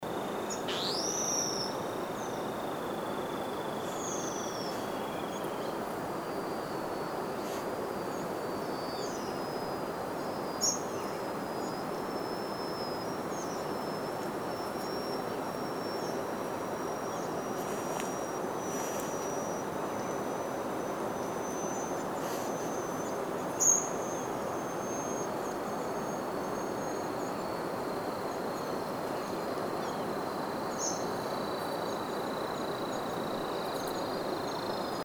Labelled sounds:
Taiwan Whistling Thrush (Myophonus insularis)
- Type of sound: begging call, call
- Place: Alishan Township, Chiayi County, Taiwan
- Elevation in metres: 2877
- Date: 2012-06-27 09:00
- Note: The screaming call of the fledgling's parent in XC127097. Later calls were the same individual as XC127097